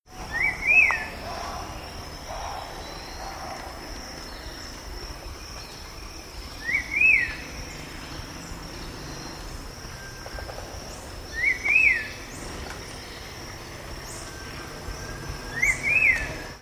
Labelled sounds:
Slate-colored Grosbeak (Saltator grossus)
- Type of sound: song
- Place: La Escalera, Bolívar, Venezuela
- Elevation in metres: 1400
- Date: 2015-02-01 00:00